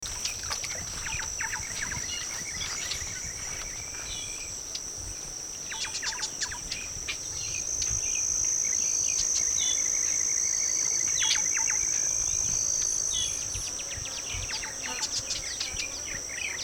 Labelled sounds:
Papyrus Gonolek (Laniarius mufumbiri)
- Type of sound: song
- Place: Lake Kanyaboli, Siaya, Kenya
- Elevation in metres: 1100
- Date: 2020-03-04 09:00